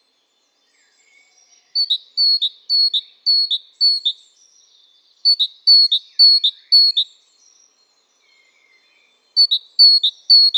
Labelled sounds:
Great Tit (Parus major)
- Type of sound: song